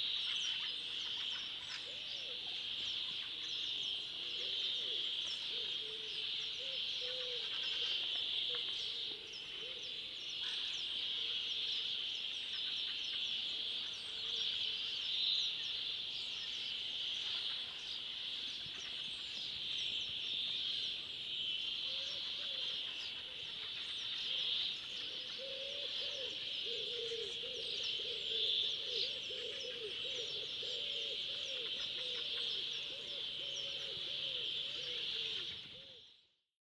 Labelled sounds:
Brambling (Fringilla montifringilla)
- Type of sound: song